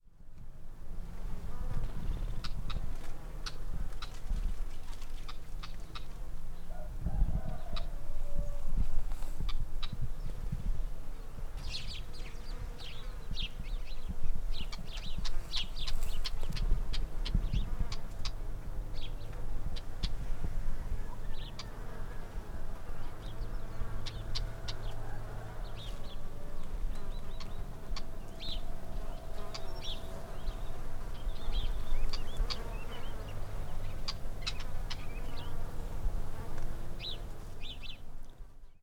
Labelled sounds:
Red-backed Shrike (Lanius collurio)
- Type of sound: call
- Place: Coudols, France
- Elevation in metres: 500
- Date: 2012-08-08
- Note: calls from a juvenile